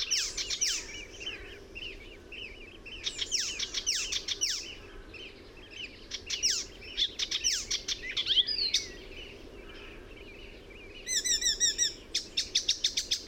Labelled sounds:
Icterine Warbler (Hippolais icterina)
- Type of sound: song